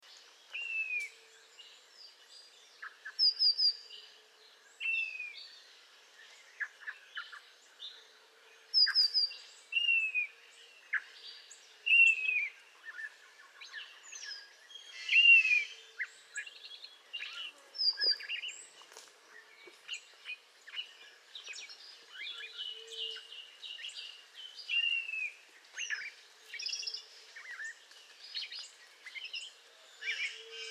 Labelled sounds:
Rufous-backed Thrush (Turdus rufopalliatus)
- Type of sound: call, song
- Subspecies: rufopalliatus
- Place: Tecuitata (pueblo), Nayarit, Mexico
- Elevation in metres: 400
- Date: 2019-04-28 10:39